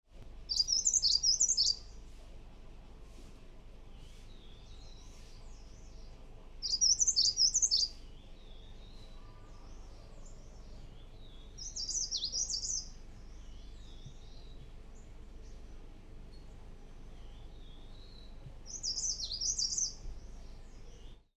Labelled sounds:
Davison's Leaf Warbler (Phylloscopus intensior)
- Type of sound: song
- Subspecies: muleyitensis
- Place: KM37.5 Jeep Track, Doi Inthanon National Park, Thailand
- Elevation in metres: 1700
- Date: 2016-03-01 13:00